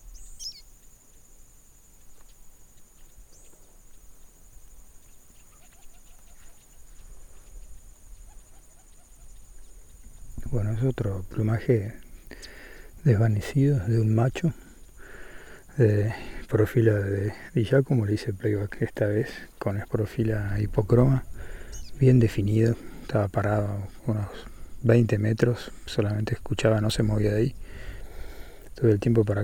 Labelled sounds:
Ibera Seedeater (Sporophila digiacomoi)
- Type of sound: call